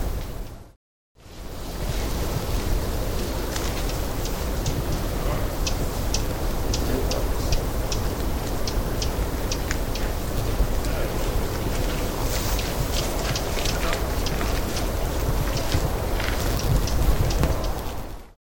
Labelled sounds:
Dusky Warbler (Phylloscopus fuscatus)
- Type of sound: call